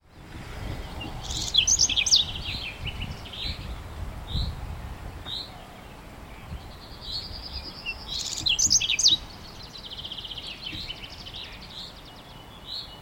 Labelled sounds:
Whinchat (Saxicola rubetra)
- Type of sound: song
- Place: Berlin, Berlin, Germany
- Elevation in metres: 70
- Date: 2015-02-01 00:00